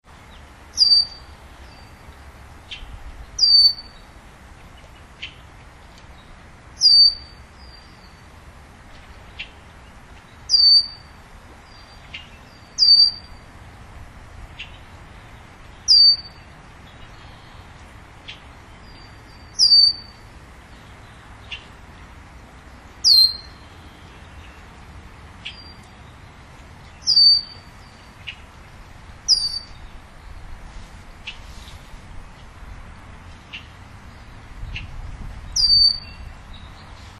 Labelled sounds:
Red-winged Blackbird (Agelaius phoeniceus)
- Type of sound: call
- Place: Swan Lake, Victoria, Vancouver Island, BC, Canada
- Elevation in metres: 60
- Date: 2012-04-19 07:00